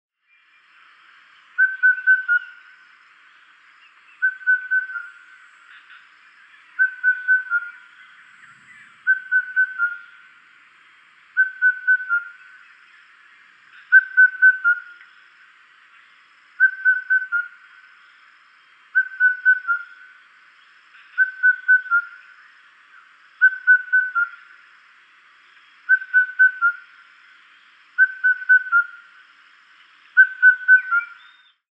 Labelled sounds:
Indian Cuckoo (Cuculus micropterus)
- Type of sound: song
- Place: Tahan hide. Taman Negara, Pahang, Malaysia
- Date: 2014-05-29 17:30